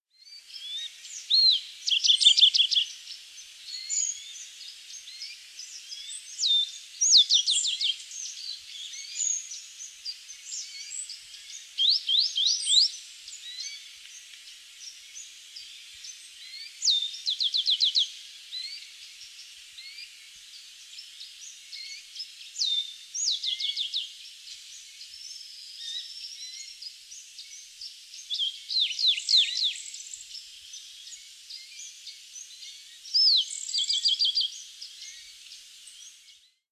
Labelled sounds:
Slaty Brushfinch (Atlapetes schistaceus)
- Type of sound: song